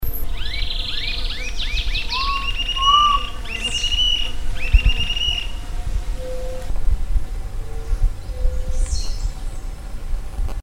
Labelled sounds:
Rufous-tailed Jacamar (Galbula ruficauda)
- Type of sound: song
- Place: Parque Nacional Natural Macuira, Colombia
- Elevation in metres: 500
- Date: 2005-07-05 08:00